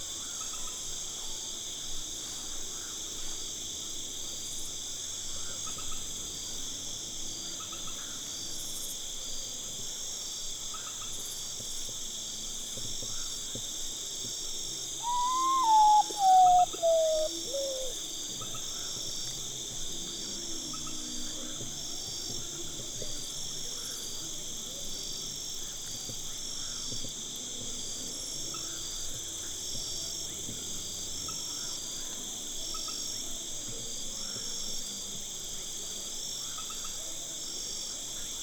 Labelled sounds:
Common Potoo (Nyctibius griseus)
- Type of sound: song